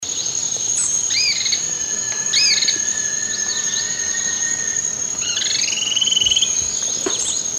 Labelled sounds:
White-ringed Flycatcher (Conopias albovittatus)
- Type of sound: call
- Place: Esmeraldas: left bank Rio Santiago: Playa del Oro, Ecuador
- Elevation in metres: 70
- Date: 2000-01-07